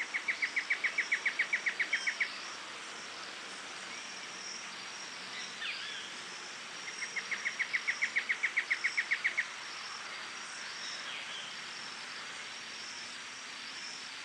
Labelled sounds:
Black-hooded Antwren (Formicivora erythronotos)